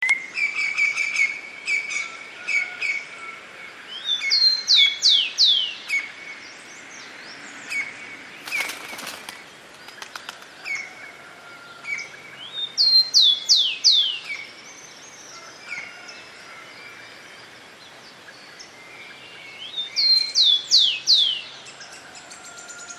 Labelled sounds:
Rufous-collared Sparrow (Zonotrichia capensis)
- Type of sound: song
- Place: São Lourenço, Minas Gerais, Brazil
- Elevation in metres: 900
- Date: 2011-09-19 08:30